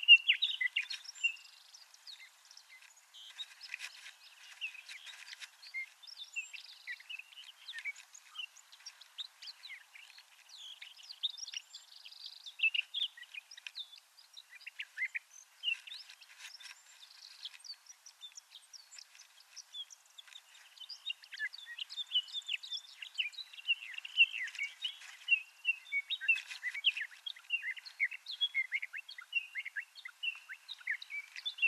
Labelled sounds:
Sage Thrasher (Oreoscoptes montanus)
- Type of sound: song